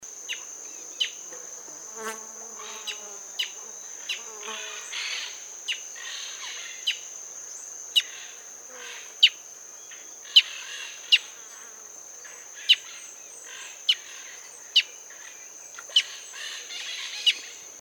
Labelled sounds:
Brazilian Tanager (Ramphocelus bresilia)
- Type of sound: call
- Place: Reserva Natural da Vale do Rio Doce, ES, Brazil
- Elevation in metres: 40
- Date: 2004-03-14 08:02
- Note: marsh with scattered trees - female-plumaged bird